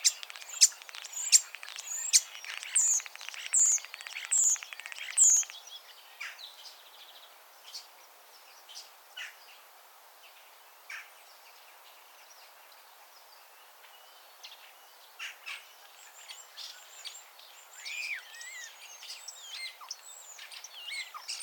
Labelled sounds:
Common Starling (Sturnus vulgaris)